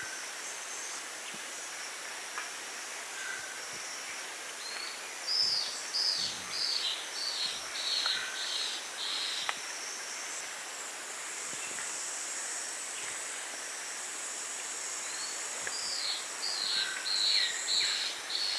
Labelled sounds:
Scaled Antbird (Drymophila squamata)
- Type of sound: song